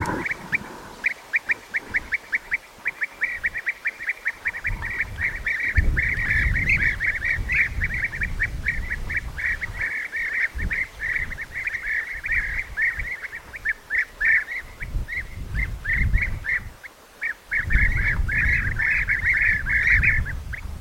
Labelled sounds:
European Bee-eater (Merops apiaster)
- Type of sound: song
- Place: Wolmaransstad, Southern DC, North West, South Africa
- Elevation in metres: 1400
- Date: 2012-12-15 09:30